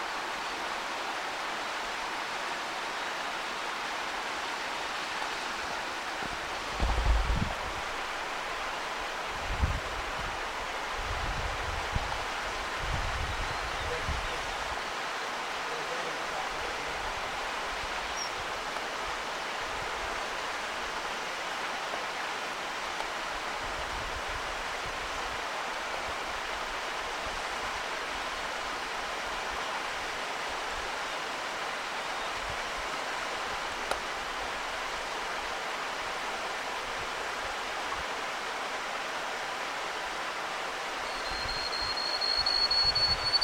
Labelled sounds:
Luzon Water Redstart (Phoenicurus bicolor)